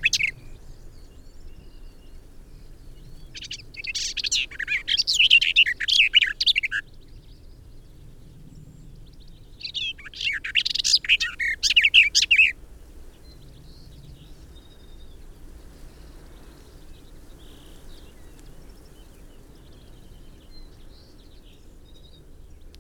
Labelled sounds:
Garden Warbler (Sylvia borin)
- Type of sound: song